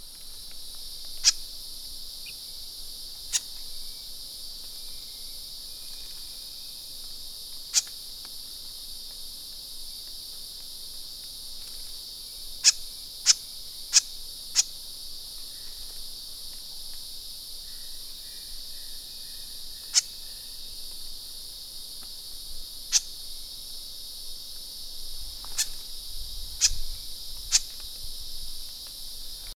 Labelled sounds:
Brown Fantail (Rhipidura drownei)
- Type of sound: call